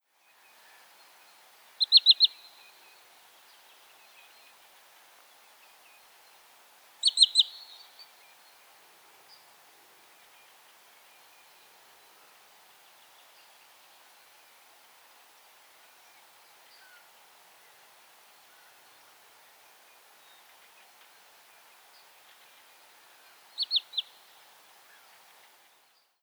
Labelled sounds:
Wood Sandpiper (Tringa glareola)
- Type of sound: flight call
- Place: Esiküla, Hiiu County, Estonia
- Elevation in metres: 0
- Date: 2022-05-15 09:00